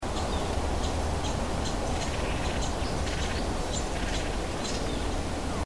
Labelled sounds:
Amethyst-throated Mountaingem (Lampornis amethystinus)
- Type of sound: song
- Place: Montitlán, Cuauhtémoc Municipality, Colima, Colima, Mexico
- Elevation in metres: 2000
- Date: 2021-04-18 10:00
- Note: hábitat de pino-encino, perchada en pino